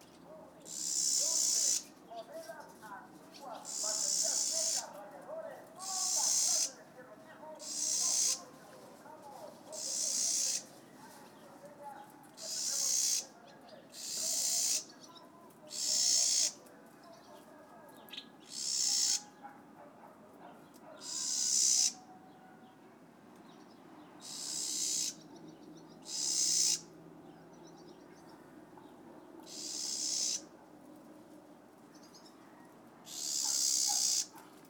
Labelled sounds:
Bewick's Wren (Thryomanes bewickii)